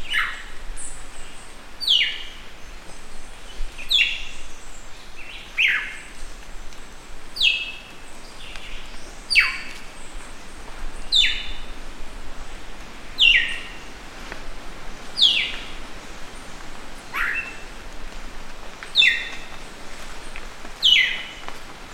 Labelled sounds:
Pearly-eyed Thrasher (Margarops fuscatus)
- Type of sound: song